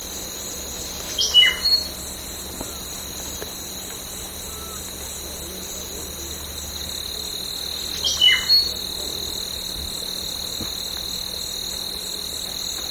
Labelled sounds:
Black Thicket Fantail (Rhipidura maculipectus)
- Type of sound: song
- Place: Mile 21, Freeport, Papua, Indonesia
- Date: 2002-04-21 06:10